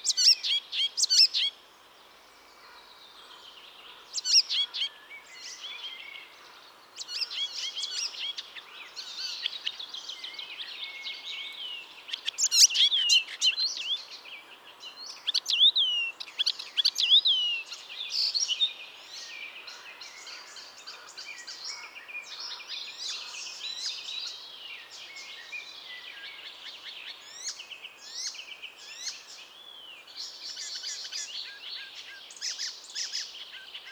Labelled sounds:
Icterine Warbler (Hippolais icterina)
- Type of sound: song